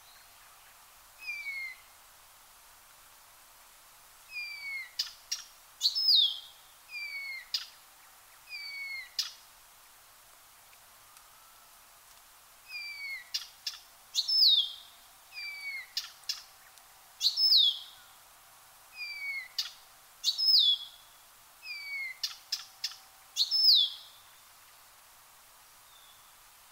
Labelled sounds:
Blyth's Reed Warbler (Acrocephalus dumetorum)